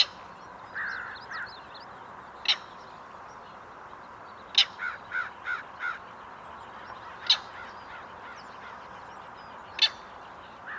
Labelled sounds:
Ridgway's Rail (Rallus obsoletus)
- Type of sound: call